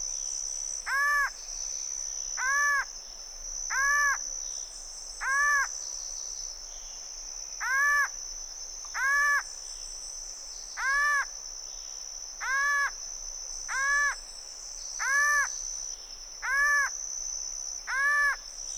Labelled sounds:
Variable Antshrike (Thamnophilus caerulescens)
- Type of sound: call